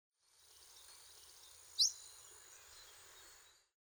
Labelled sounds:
Eastern Meadowlark (Sturnella magna)
- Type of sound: flight call
- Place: River Lakes Conservation Area near Viera, Brevard Co, Florida, United States
- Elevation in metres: 0
- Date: 2014-01-06 10:16